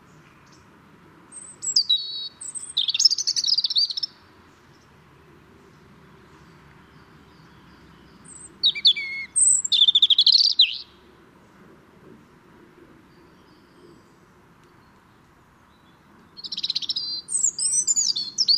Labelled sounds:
European Robin (Erithacus rubecula)
- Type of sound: song